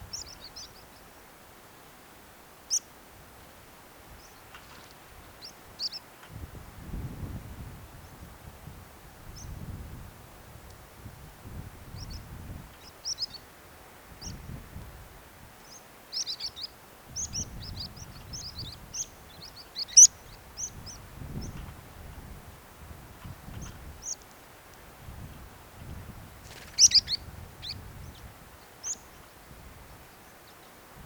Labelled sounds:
Water Pipit (Anthus spinoletta)